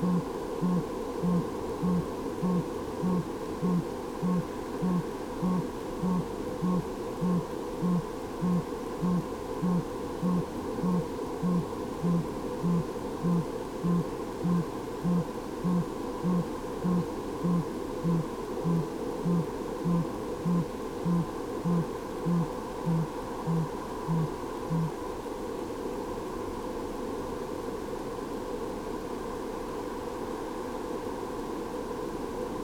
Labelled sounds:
Japanese Scops Owl (Otus semitorques)
- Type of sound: song